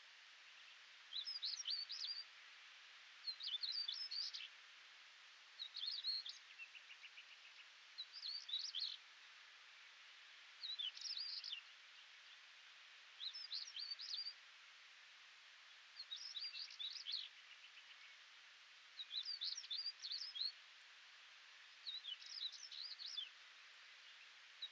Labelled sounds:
European Stonechat (Saxicola rubicola)
- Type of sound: song